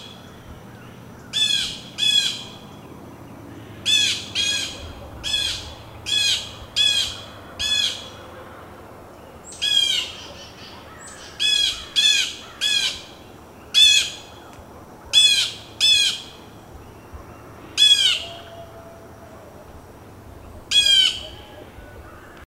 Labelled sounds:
Blue Jay (Cyanocitta cristata)
- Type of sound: call